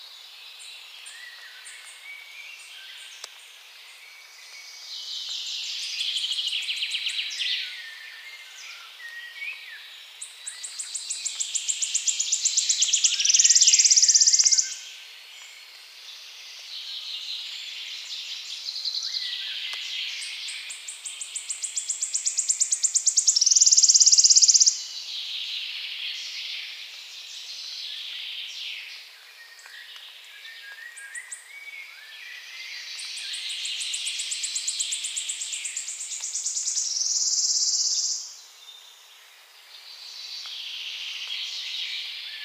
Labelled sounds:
Wood Warbler (Phylloscopus sibilatrix)
- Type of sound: song